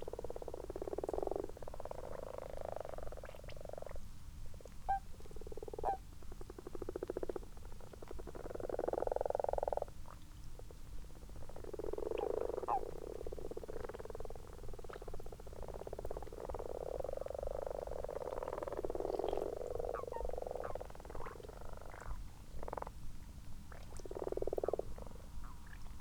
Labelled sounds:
Common Frog (Rana temporaria)
- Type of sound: advertisement call